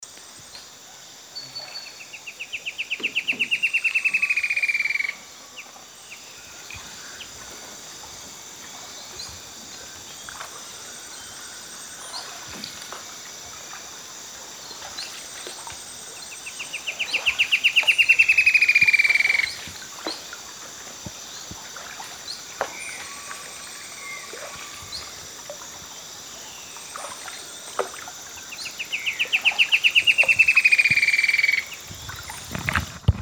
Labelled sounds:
Leaden Antwren (Myrmotherula assimilis)
- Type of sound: song
- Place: Rio Teuini, Serginal Tupy, Pauini, Amazonas, Brazil
- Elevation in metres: 100
- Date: 2013-05-07 08:00